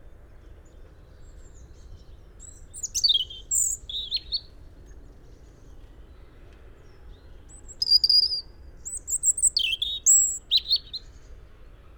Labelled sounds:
European Robin (Erithacus rubecula)
- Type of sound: song